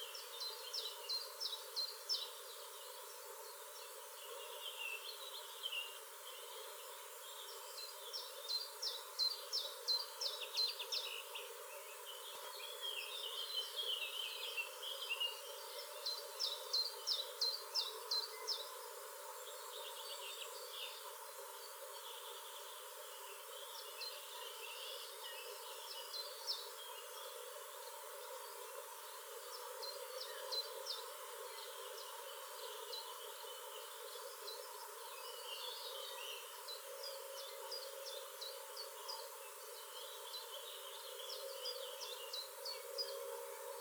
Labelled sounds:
Common Chiffchaff (Phylloscopus collybita)
- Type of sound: song